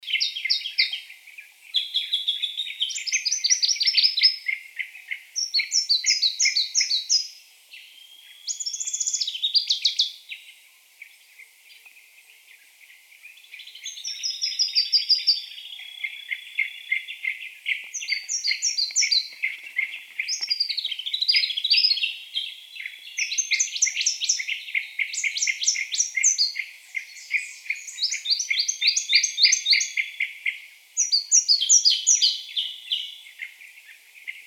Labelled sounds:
Brown Woodland Warbler (Phylloscopus umbrovirens)
- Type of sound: song
- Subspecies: mackenzianus
- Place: Kirinyaga County, Kenya
- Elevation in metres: 2050
- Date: 2018-11-14 10:31